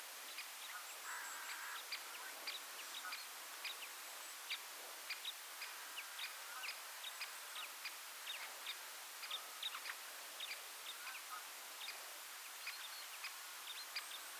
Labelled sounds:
Red Crossbill (Loxia curvirostra)
- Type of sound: flight call
- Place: Essen, Antwerpen, Vlaanderen, Belgium
- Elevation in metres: 30
- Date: 2018-10-21 00:00